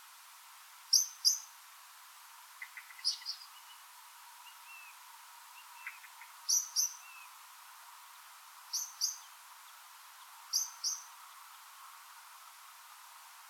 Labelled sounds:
Common Blackbird (Turdus merula)